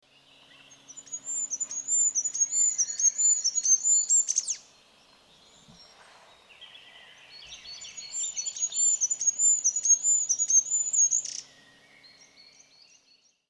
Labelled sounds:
Goldcrest (Regulus regulus)
- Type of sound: song
- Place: Hiunjärvi, Uusikaupunki, Vakka-Suomi, Finland
- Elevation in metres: 10
- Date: 2010-05-30